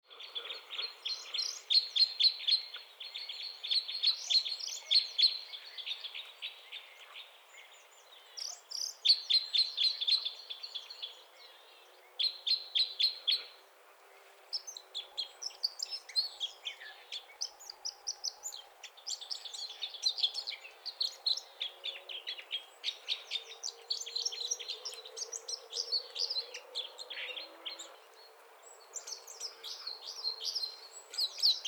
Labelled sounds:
Red Crossbill (Loxia curvirostra)
- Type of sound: song
- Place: Gmina Wieczfnia Kościelna (near Cegielnia Lewicka), mławski, mazowieckie, Poland
- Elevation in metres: 160
- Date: 2014-02-23 15:00